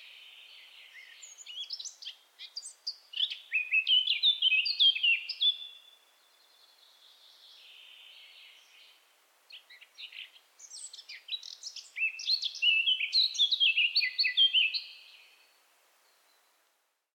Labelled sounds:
Eurasian Blackcap (Sylvia atricapilla)
- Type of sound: song